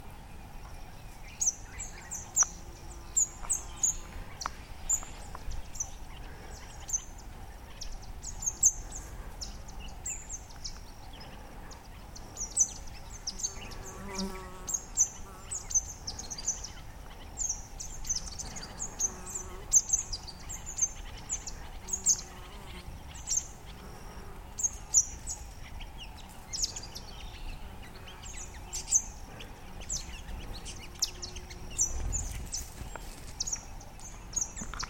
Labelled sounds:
Amethyst Sunbird (Chalcomitra amethystina)
- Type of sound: call
- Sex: female, male
- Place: Manyoni, Singida, Tanzania
- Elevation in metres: 1400
- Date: 2014-08-30 07:20
- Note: A group of at least a dozen birds. Recorded in a place where the vegetation was made of short green grass. They would gather in that peculiar place every morning. I suspect they came there to drink the dewdrops from the grass blades. Caution: some call may belong to Marico sunbird as the species was also seen at the same site and behaving just like the Amethyst sunbirds